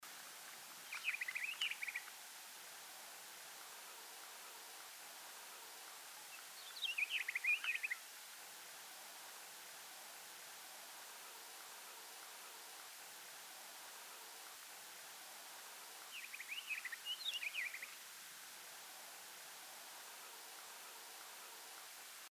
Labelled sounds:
White-crowned Wheatear (Oenanthe leucopyga)
- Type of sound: song
- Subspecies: leucopyga
- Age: adult
- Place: Lac Yasmina (grounds of Hotel Yasmina), Morocco
- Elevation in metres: 750
- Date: 2022-12-08 12:40